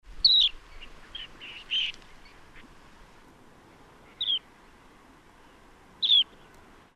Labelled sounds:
Dunlin (Calidris alpina)
- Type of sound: flight call
- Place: Gmina Stegna, Nowy Dwór Gdański County, Pomeranian Voivodeship, Poland
- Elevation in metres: 0
- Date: 2015-09-20 14:00
- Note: Aggressive taking off